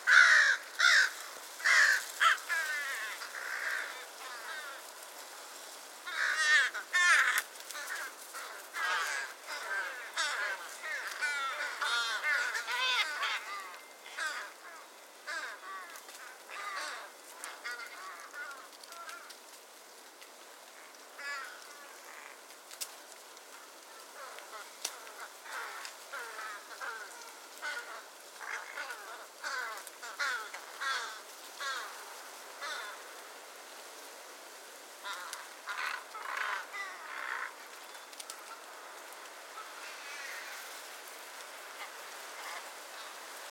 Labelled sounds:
American Crow (Corvus brachyrhynchos)
- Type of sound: call